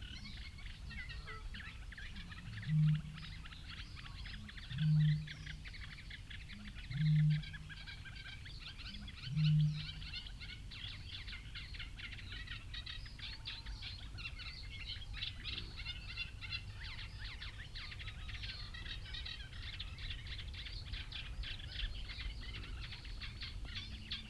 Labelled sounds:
Eurasian Bittern (Botaurus stellaris)
- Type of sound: song